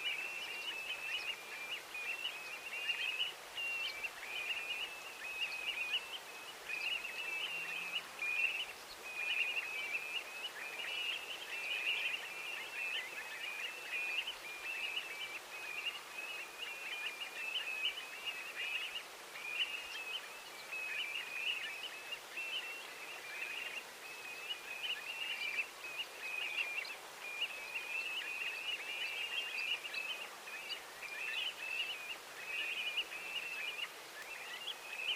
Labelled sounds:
Common Ringed Plover (Charadrius hiaticula)